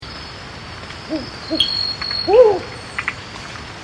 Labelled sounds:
Black-banded Owl (Strix huhula)
- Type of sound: song
- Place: Serranías Beu & Chepete, Pilón Lajas Biosphere R., La Paz, Bolivia
- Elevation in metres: 750
- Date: 1998-09-14 5:44
- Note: At 1200 - 1300 m